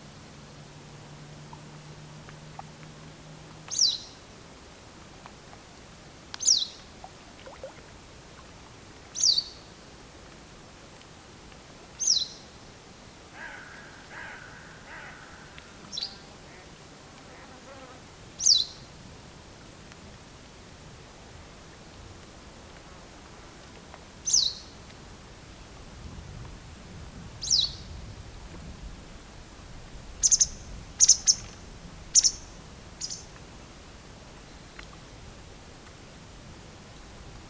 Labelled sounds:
White Wagtail (Motacilla alba)